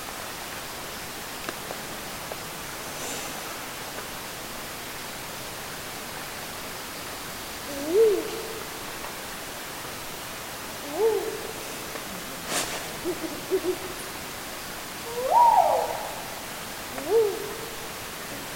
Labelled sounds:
African Wood Owl (Strix woodfordii)
- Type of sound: call